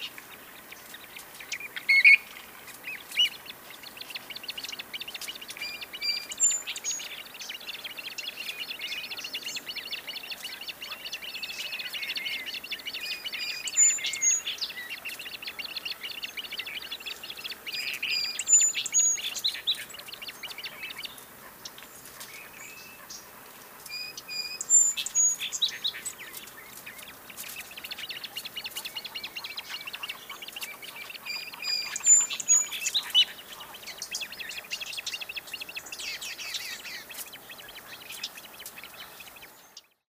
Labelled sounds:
Western Grebe (Aechmophorus occidentalis)